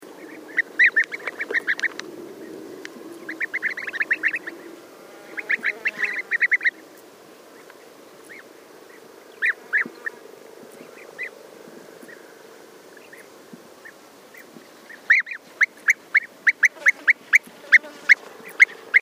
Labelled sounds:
European Bee-eater (Merops apiaster)
- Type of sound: flight call
- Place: Albarca_Ulldemolins, Priorat, Catalunya, Spain
- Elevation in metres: 700
- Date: 2011-08-21 09:50
- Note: five birds in flight